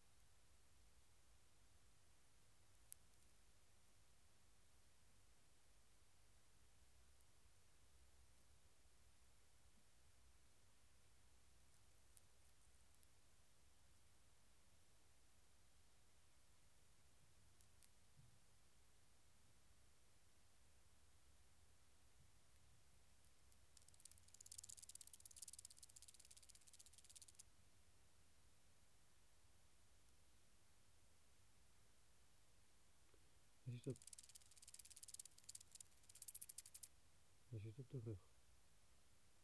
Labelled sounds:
Woodland Grasshopper (Omocestus rufipes)
- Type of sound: courtship song